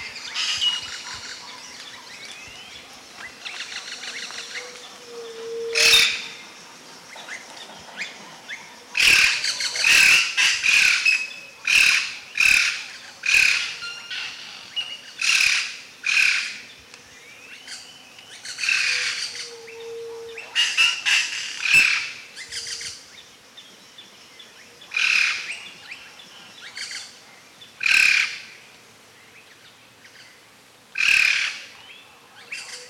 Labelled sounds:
Black-throated Magpie-Jay (Calocitta colliei)
- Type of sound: call